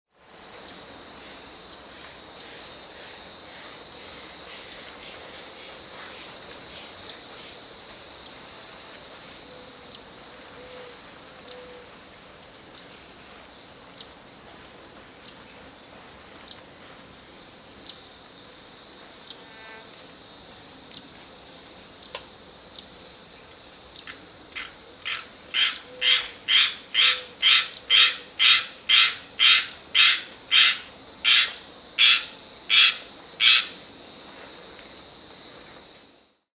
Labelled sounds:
Yellow-throated Warbler (Setophaga dominica)
- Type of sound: call, flight call
- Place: River Lakes Conservation Area near Viera, Brevard Co, Florida, United States
- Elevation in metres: 0
- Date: 2016-08-08 08:56
- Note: two flight calls in flight at end of recording